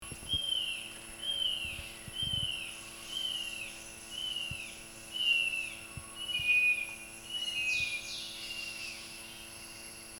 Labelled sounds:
Striated Wren-Babbler (Ptilocichla mindanensis)
- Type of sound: song
- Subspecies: mindanensis
- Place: Mindanao; Zamboanga, Cabo Negro, Philippines
- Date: 2009-12-10
- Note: Previously published on AVoCet as AV8071. Certainty: 100%. ID determined by: not specifically indicated; recordist normally sees birds recorded and indicates if any question. GPS: rough estimate; Cabo Negro not found